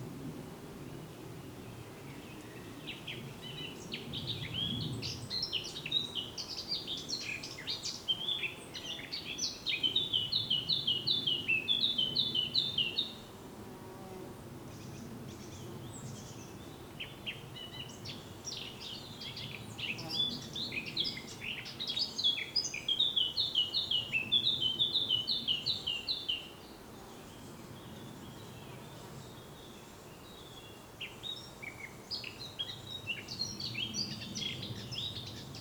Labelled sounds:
Eurasian Blackcap (Sylvia atricapilla)
- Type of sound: song